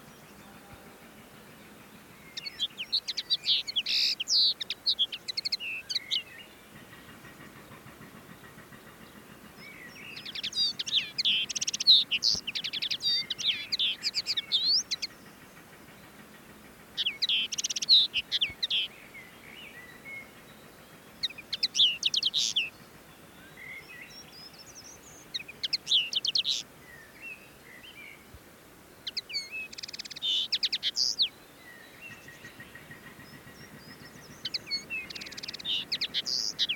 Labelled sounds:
Common Linnet (Linaria cannabina)
- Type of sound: song